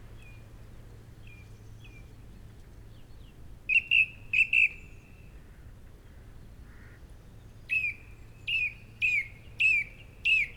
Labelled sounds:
Song Thrush (Turdus philomelos)
- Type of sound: song